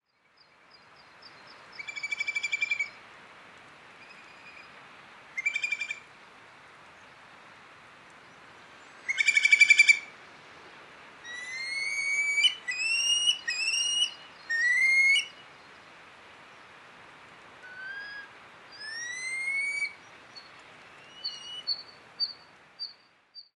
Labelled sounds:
Eurasian Whimbrel (Numenius phaeopus)
- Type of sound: call, song, subsong
- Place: Lyngøy, Øygarden, Vestland, Norway
- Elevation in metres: 10
- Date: 2023-05-26 06:20